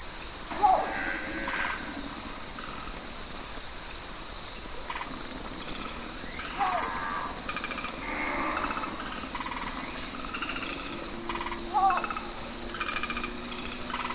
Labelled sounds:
Great Potoo (Nyctibius grandis)
- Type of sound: call
- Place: Rio Sarare/Rio Burguita, Apure 0 -, Venezuela
- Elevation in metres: 100
- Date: 1996-12-30 0:00